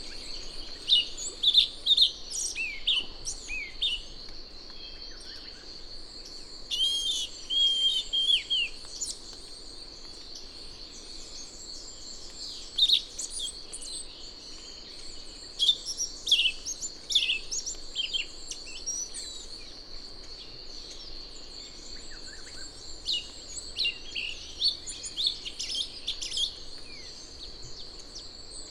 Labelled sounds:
Yellow-legged Thrush (Turdus flavipes)
- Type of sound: song